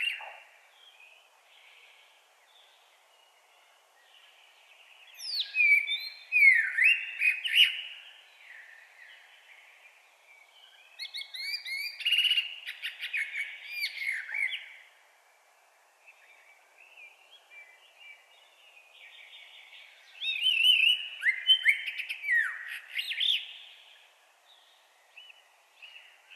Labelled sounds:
Chinese Blackbird (Turdus mandarinus)